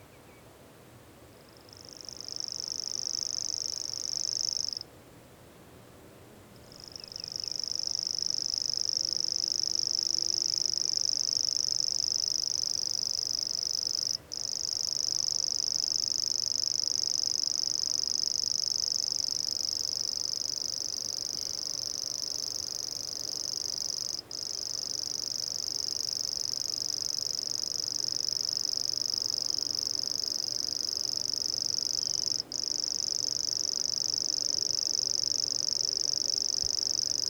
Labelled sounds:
Common Grasshopper Warbler (Locustella naevia)
- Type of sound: song